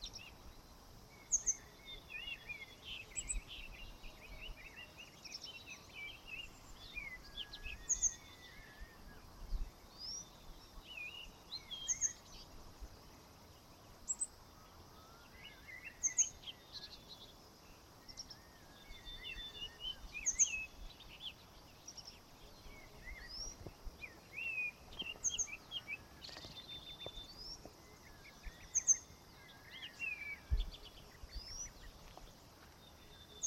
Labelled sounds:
Grey Wagtail (Motacilla cinerea)
- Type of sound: call